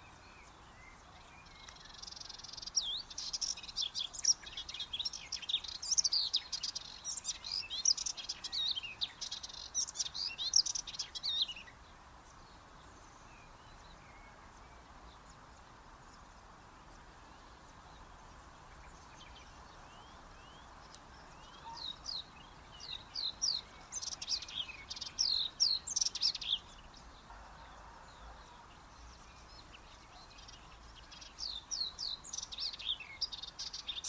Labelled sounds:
Melodious Warbler (Hippolais polyglotta)
- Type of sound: song